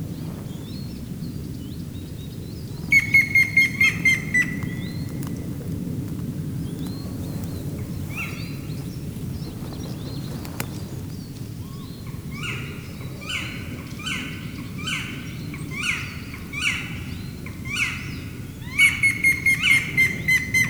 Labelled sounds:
Grey-headed Woodpecker (Picus canus)
- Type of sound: song